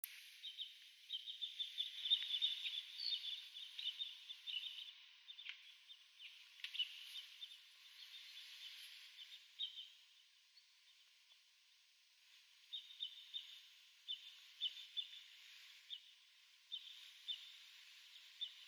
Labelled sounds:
Parrot Crossbill (Loxia pytyopsittacus)
- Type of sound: flight call
- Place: Breckland District (near Santon Downham), Norfolk, England, United Kingdom
- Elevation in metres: 10
- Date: 2017-11-26 07:45
- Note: Take-off and flight calls from a flock of 16 birds